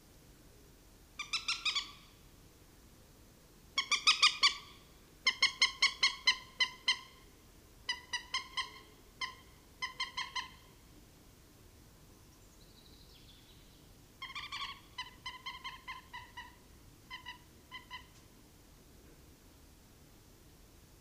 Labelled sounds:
Common Moorhen (Gallinula chloropus)
- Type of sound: nocturnal flight call
- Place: Ruurlo, Berkelland, Gelderland, Netherlands
- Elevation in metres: 20
- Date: 2020-04-08 07:05